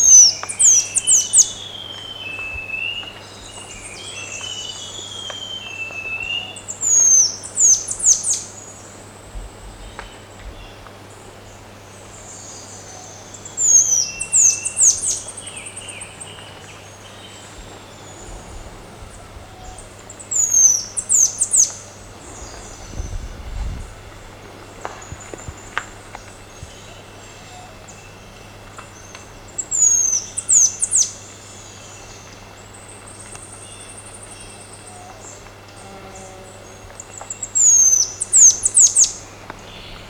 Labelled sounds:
Montane Woodcreeper (Lepidocolaptes lacrymiger)
- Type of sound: song